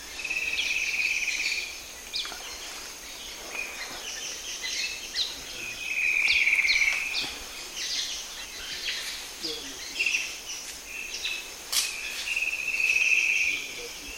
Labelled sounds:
Scaly-breasted Honeyeater (Lichmera squamata)
- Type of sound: call, song
- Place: Damar Island, Southwest Maluku, Indonesia
- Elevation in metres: 320
- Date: 2014-10-16 12:30